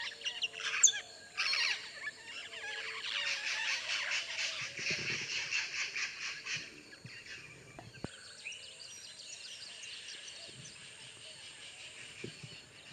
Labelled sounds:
White-fronted Amazon (Amazona albifrons)
- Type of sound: call